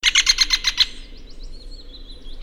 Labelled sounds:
Great Spotted Woodpecker (Dendrocopos major)
- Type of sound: call
- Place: Rödingehult, Kinda Municipality, Östergötlands län, Sweden
- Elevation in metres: 200
- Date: 2020-05-21 18:00